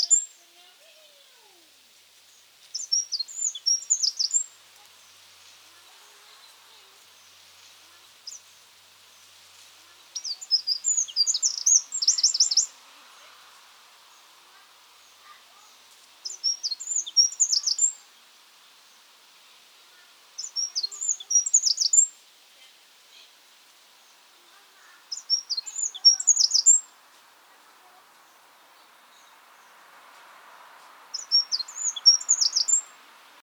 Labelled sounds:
Eurasian Wren (Troglodytes troglodytes)
- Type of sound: song